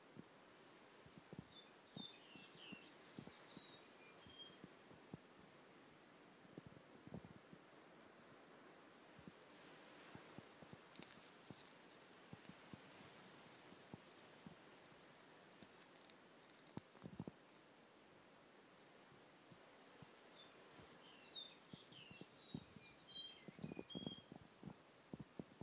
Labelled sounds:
Pipipi (Mohoua novaeseelandiae)
- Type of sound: song
- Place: Hinahina, Clutha District, Otago, New Zealand
- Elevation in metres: 20
- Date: 2017-08-19 17:04
- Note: small group seen (>2 birds) foraging in canopy of Melicytus ramiflorus (mahoe) -- juvenile birds may be present